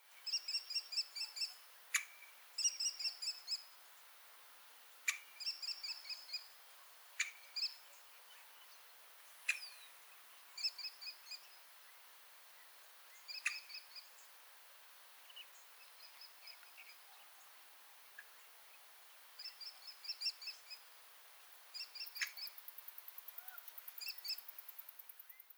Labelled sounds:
American Kestrel (Falco sparverius)
- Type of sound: call
- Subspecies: tropicalis
- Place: Volcan de Agua (North flank), Antigua, Guatemala
- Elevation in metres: 1800
- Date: 2017-11-04 07:30